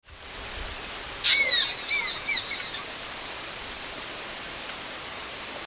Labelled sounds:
Besra (Accipiter virgatus)
- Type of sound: call
- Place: Kanaan Devaan Hills, Kerala, India
- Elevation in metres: 1700
- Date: 2006-02-12 11:00